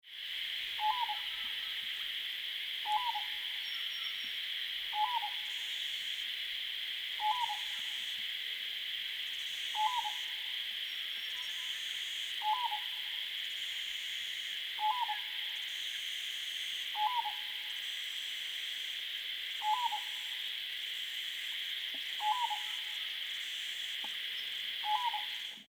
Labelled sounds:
Peaceful Dove (Geopelia placida)
- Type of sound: call
- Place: Binya, Carrathool Shire Council, New South Wales, Australia
- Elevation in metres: 300
- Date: 2015-12-09 11:00
- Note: Some background cicada noise